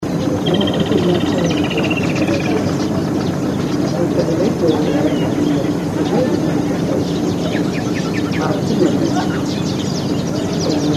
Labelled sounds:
Woodland Kingfisher (Halcyon senegalensis)
- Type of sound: song
- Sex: male
- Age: adult
- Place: Gamadji Sarre (near Podor), Podor, Saint-Louis Region, Senegal
- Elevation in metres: 10
- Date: 2022-11-03 09:30
- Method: in the hand
- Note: enregistrement fait sur un bateau d'où le bruit de fond mais parfaitement identifiable